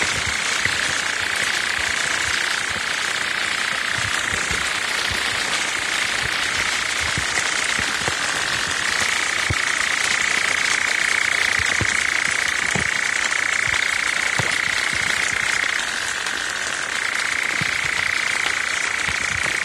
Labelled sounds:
European Nightjar (Caprimulgus europaeus)
- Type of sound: song